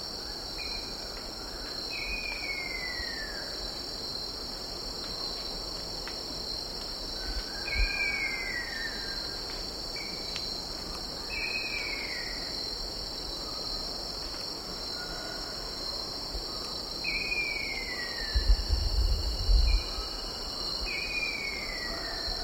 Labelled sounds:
Great Eared Nightjar (Lyncornis macrotis)
- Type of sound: song